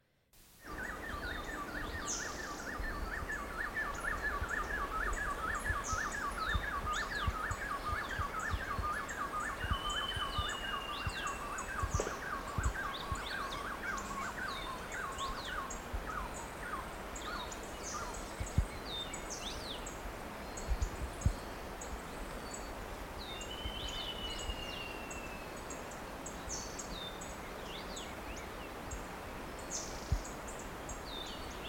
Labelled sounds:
Chestnut Wood Quail (Odontophorus hyperythrus)
- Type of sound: song
- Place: Reserva Hidrográfica, Forestal, y Parque Ecológico Río Blanco, El Desquite - La Navarra, Manizales, Caldas, Colombia
- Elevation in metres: 2880
- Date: 2002-07-15